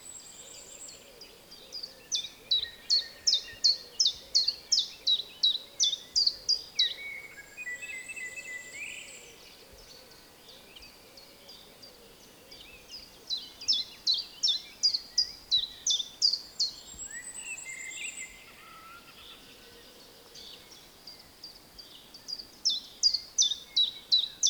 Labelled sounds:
Common Chiffchaff (Phylloscopus collybita)
- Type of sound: song